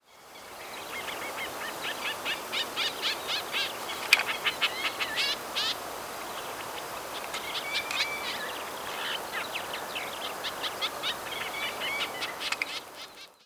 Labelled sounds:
Ashy Woodswallow (Artamus fuscus)
- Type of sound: song
- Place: Bang Phra reservoir, Chon Buri, Thailand
- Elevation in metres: 30
- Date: 2016-05-22 12:30